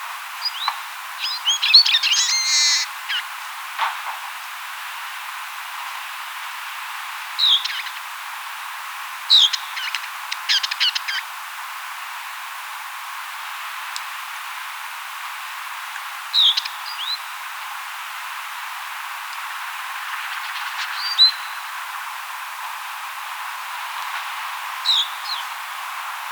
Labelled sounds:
Eurasian Siskin (Spinus spinus)
- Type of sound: call
- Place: Baikal Ringing Station, Tankhoy, Irkutsk, Russian Federation
- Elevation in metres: 440
- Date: 2018-05-22 16:28